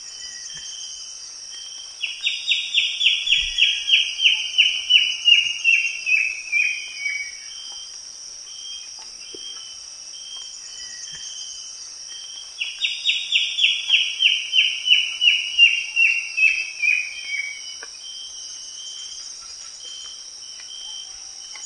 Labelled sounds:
Winchell's Kingfisher (Todiramphus winchelli)
- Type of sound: song
- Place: PICOP, Bislig, Mindanao, Philippines
- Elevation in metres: 160
- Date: 2015-01-25 05:30